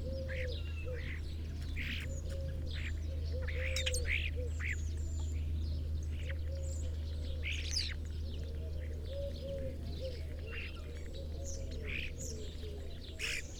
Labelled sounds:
Common Starling (Sturnus vulgaris)
- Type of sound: call